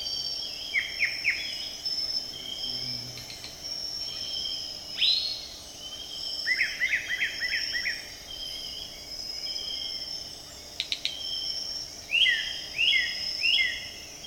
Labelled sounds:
Lawrence's Thrush (Turdus lawrencii)